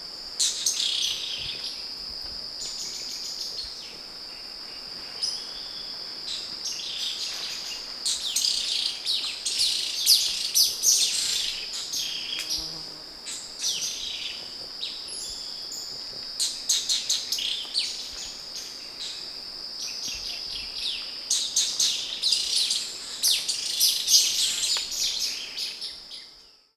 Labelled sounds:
Golden-headed Manakin (Ceratopipra erythrocephala)
- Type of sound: lekking birds